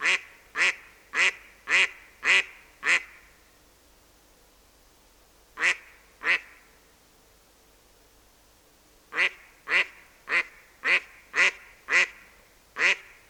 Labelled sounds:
Mallard (Anas platyrhynchos)
- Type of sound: call